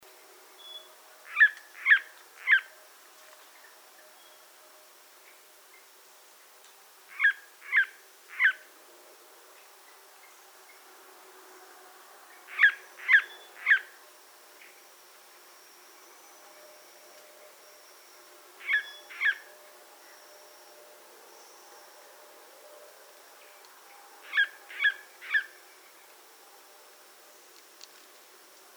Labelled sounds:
Southern White-fringed Antwren (Formicivora grisea)
- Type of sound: call
- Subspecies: grisea
- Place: Comodoro, Mato Grosso, Brazil
- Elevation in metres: 600
- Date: 2003-04-02 07:31
- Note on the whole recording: Campinarana. Not seen vocalising but male seen after playback